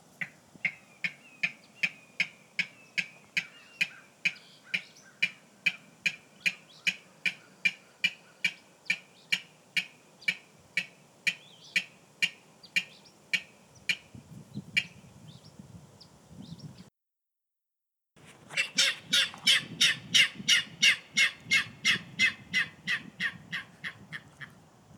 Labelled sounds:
King Rail (Rallus elegans)
- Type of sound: call
- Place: Conecuh River, County Rd. 31, Union Springs, Bullock County, Alabama, United States
- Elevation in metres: 140
- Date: 2015-02-12 11:00
- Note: Recorded using internal iPhone 5s microphone and Rode Record app. Two call types in recording (both tracks combined into one track using Audacity). First is the "kek", second is the "chac-chac" outburst. Marsh habitat along the Conecuh River consisting mostly of Typha latifolia (cattail). Call playback used to illicit response